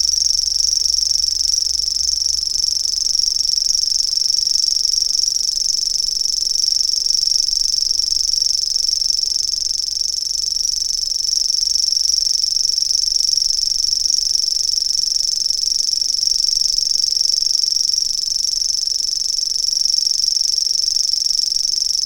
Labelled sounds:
Common Grasshopper Warbler (Locustella naevia)
- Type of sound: song